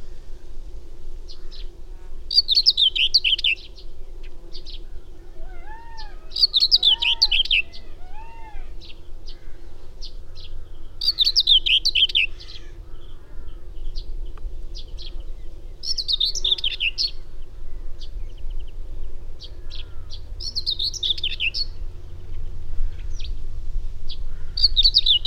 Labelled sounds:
Common Whitethroat (Curruca communis)